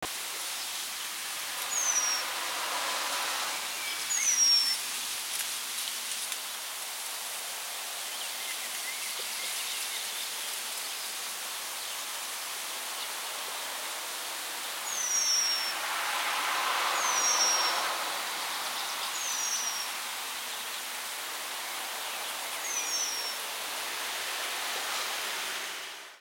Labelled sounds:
Eurasian Penduline Tit (Remiz pendulinus)
- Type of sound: call
- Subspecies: pendulinus
- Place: Efes Marsh, Izmir, Turkey
- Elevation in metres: 3
- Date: 2007-04-30 16:00